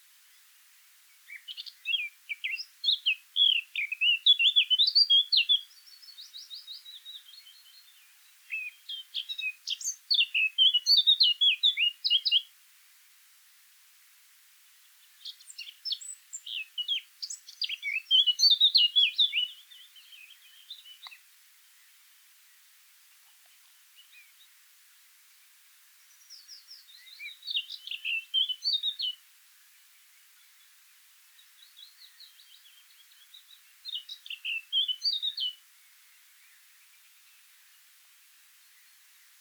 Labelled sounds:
Eurasian Blackcap (Sylvia atricapilla)
- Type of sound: song